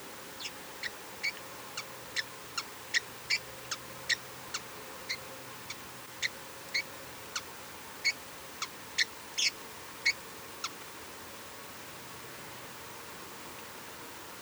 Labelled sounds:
Hooded Visorbearer (Augastes lumachella)
- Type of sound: song